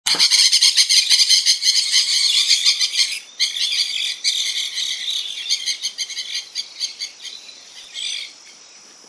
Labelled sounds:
Maroon-bellied Parakeet (Pyrrhura frontalis)
- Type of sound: song
- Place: São Francisco de Paula, FLONA, Rio Grande do Sul, Brazil
- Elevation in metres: 900
- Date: 2018-03-05 15:42